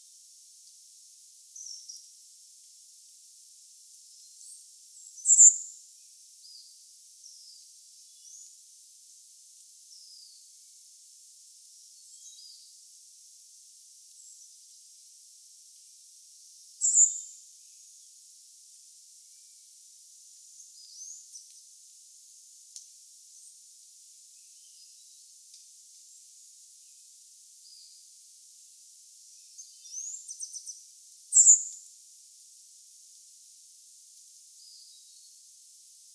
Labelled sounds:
Golden-browed Warbler (Basileuterus belli)
- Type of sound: song